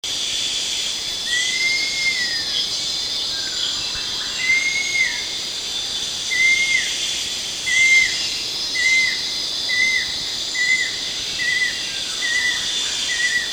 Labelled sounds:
Banded Kingfisher (Lacedo pulchella)
- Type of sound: song
- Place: Khao Ka Chong Water Fall (near ตำบล ช่อง), อำเภอ นาโยง, ตรัง, Thailand
- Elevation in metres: 70
- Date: 1984-06-18 11:15